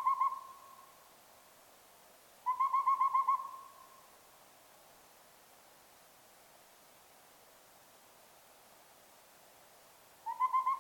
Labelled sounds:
Boreal Owl (Aegolius funereus)
- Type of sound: song